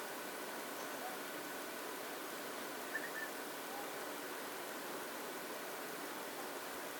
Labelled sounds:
Eurasian Curlew (Numenius arquata)
- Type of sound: nocturnal flight call
- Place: Uppsala, Uppsala, Uppsala län, Sweden
- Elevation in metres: 30
- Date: 2022-04-14 22:00